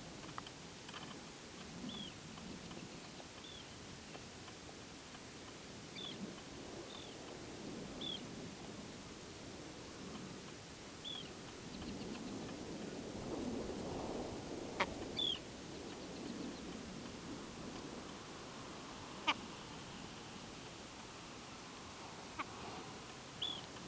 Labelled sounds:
Great Skua (Stercorarius skua)